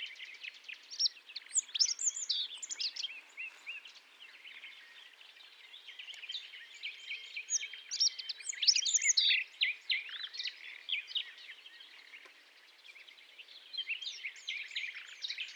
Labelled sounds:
Rock Bunting (Emberiza cia)
- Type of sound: song